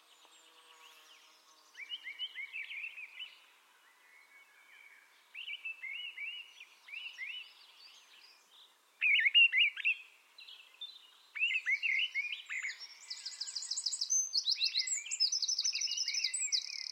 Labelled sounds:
Mistle Thrush (Turdus viscivorus)
- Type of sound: song